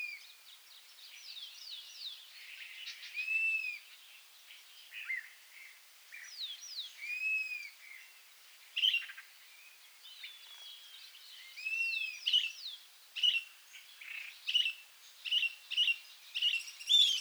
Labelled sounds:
Dusky-capped Flycatcher (Myiarchus tuberculifer)
- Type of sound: call